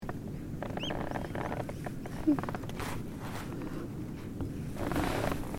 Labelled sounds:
Rock Pratincole (Glareola nuchalis)
- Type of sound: call
- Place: Mbam et Djerem National Park, Sanaga river, near to the WCS research station for Chimpanzee studies, Cameroon
- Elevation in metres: 700
- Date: 2019-03-04 16:00
- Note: A flock about 5 individuals perched on the rocks within the river. We saw males doing flying displays probably for females. Recording distance was about 5 meters from the boat